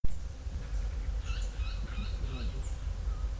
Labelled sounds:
Pale-bellied Tyrant-Manakin (Neopelma pallescens)
- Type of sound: call, Batido de asas
- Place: Hidrolândia, Mata do bacuri - Goiás, Brazil
- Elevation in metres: 750
- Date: 2023-06-18 8:09